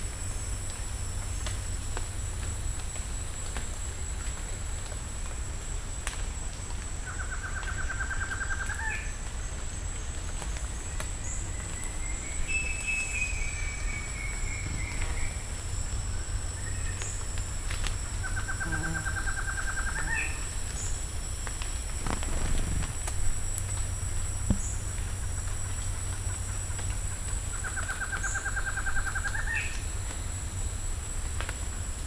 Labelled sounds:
Black-crowned Antshrike (Thamnophilus atrinucha)
- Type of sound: song